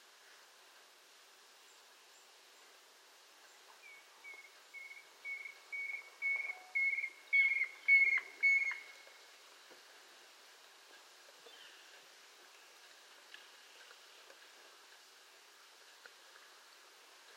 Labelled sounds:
Eared Quetzal (Euptilotis neoxenus)